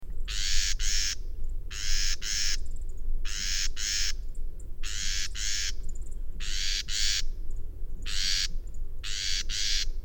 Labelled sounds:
Bewick's Wren (Thryomanes bewickii)
- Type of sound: call
- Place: Chimney Creek Campground, Tulare County, California, United States
- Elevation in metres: 1700
- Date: 2015-01-07 09:16